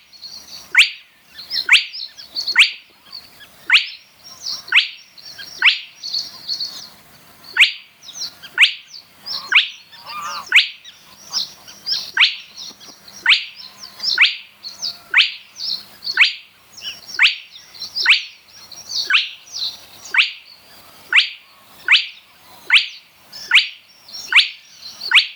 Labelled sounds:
Spotted Crake (Porzana porzana)
- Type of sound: song